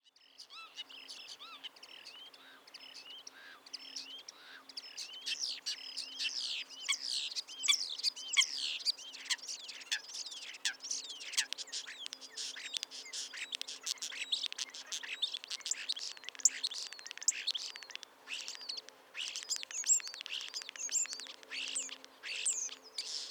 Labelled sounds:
Common Starling (Sturnus vulgaris)
- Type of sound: song
- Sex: male
- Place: Tooma küla (near Tooma), Jõgeva Parish, Jõgeva maakond, Estonia
- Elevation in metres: 90
- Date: 2023-04-17 10:30
- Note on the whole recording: hpf Mimicry of Fulica atra, Passer montanus, Dendrocopus major, Buteo buteo, Linaria cannabina, Emberiza citrinella, Turdus viscivorus